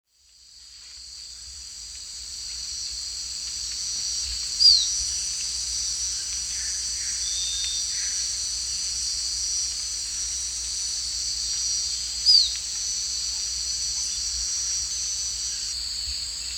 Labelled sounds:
Ruddy-tailed Flycatcher (Terenotriccus erythrurus)
- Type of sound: song
- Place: Madre Selva, Loreto, Peru
- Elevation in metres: 100